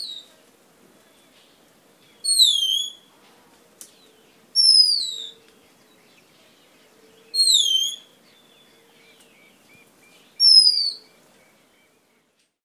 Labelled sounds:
Plumbeous-backed Thrush (Turdus reevei)